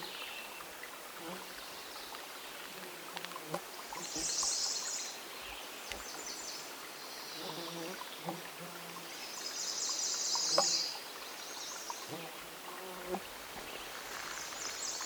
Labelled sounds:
American Redstart (Setophaga ruticilla)
- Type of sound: song